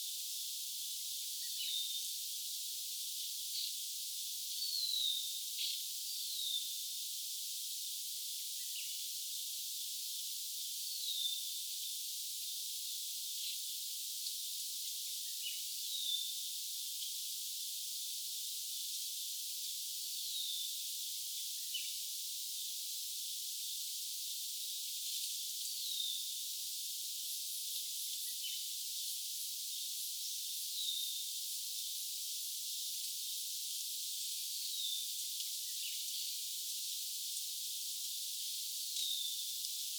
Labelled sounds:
Spot-throat (Modulatrix stictigula)
- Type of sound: call